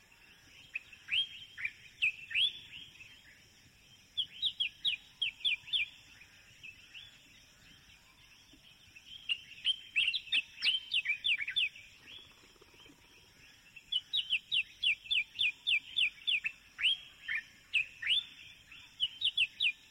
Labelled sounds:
Splendid Sunbird (Cinnyris coccinigastrus)
- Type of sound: song
- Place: Lower Hill, University of Ghana, Legon, Ghana
- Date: 1974-10-27